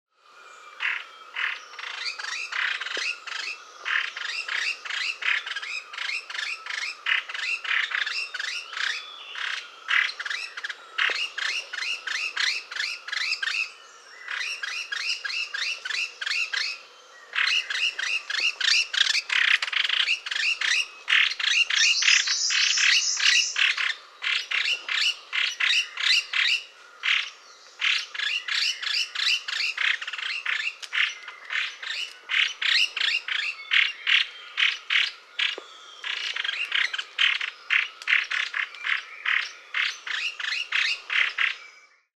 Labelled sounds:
Chestnut-crowned Laughingthrush (Trochalopteron erythrocephalum)
- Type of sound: call
- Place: Eagle Nest, Bompu camp area, Arrunachal Pradesh, India
- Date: 2018-04-01 09:30